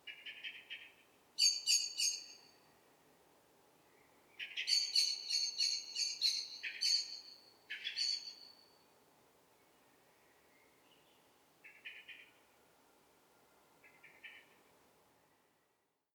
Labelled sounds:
Common Blackbird (Turdus merula)